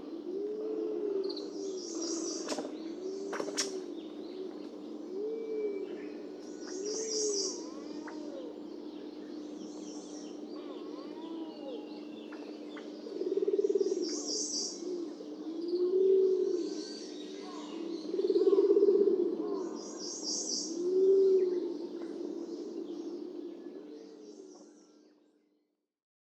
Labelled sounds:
Japanese Wood Pigeon (Columba janthina)